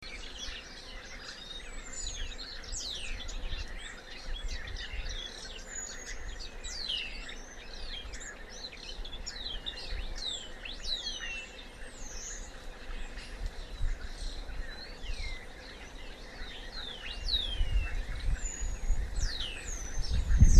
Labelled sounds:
Spotless Starling (Sturnus unicolor)
- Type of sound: call, song
- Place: Peredo da Bemposta, Mogadouro, Bragança, Portugal
- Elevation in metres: 700
- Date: 2018-10-06 11:37